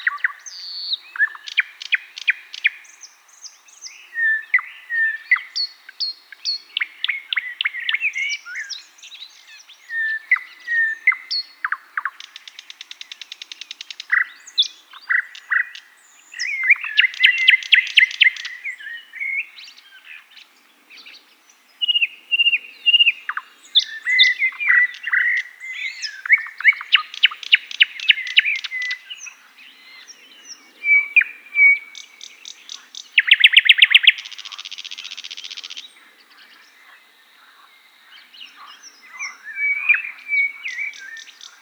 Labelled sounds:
Thrush Nightingale (Luscinia luscinia)
- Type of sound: song